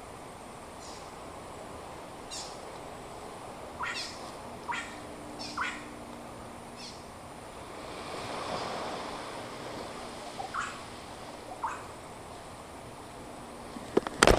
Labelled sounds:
Kadavu Honeyeater (Meliphacator provocator)
- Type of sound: call